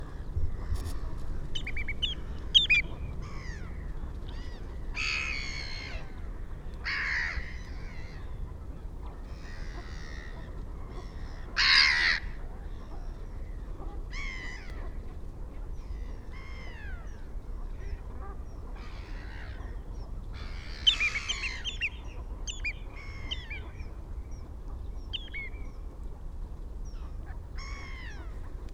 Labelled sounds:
Common Redshank (Tringa totanus)
- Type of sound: call, flight call
- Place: Saint-Suliac, Ille-et-Vilaine, Brittany, France
- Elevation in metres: 0
- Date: 2023-01-21 12:00